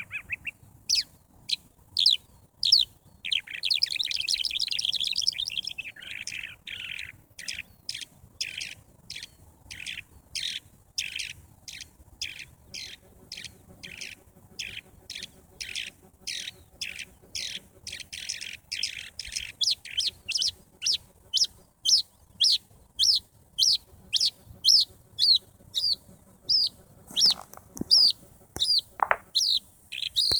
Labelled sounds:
Mediterranean Short-toed Lark (Alaudala rufescens)
- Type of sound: song